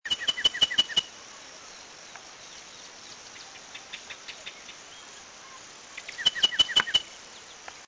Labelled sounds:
African Yellow Warbler (Iduna natalensis)
- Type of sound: song
- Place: Kibungo area, Rwanda
- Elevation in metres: 1500
- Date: 2010-01-18 15:30